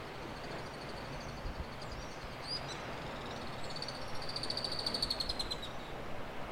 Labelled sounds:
Alpine Swift (Tachymarptis melba)
- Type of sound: call
- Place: Baix Empordà (near Begur), Girona, Catalunya, Spain
- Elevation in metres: 90
- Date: 2020-07-05 11:30